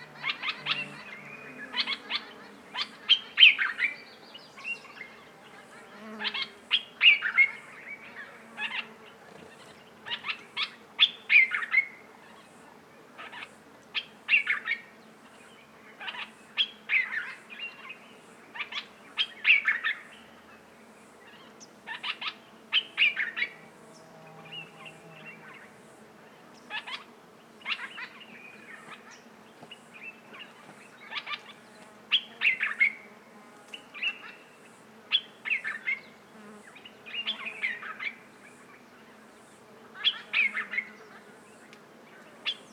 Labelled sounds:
Dark-capped Bulbul (Pycnonotus tricolor)